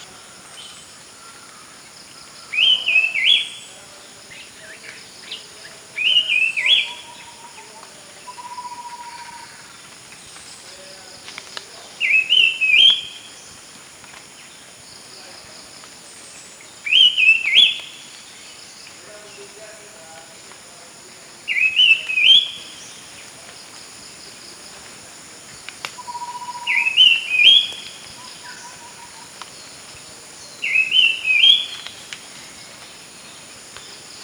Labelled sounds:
White-chested Babbler (Pellorneum rostratum)
- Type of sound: song